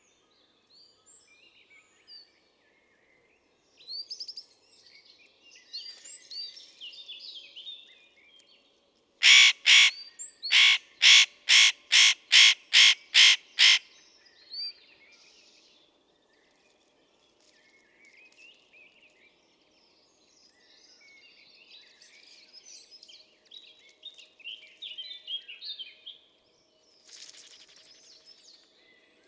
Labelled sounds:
Spotted Nutcracker (Nucifraga caryocatactes)
- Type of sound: call